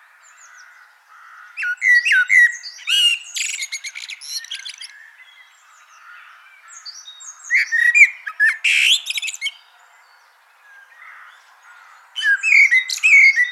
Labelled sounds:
Common Blackbird (Turdus merula)
- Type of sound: song